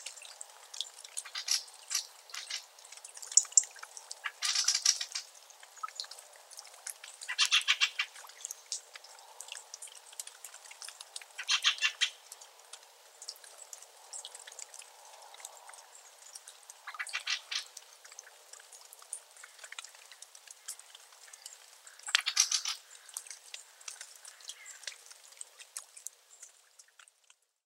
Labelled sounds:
Fieldfare (Turdus pilaris)
- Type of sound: call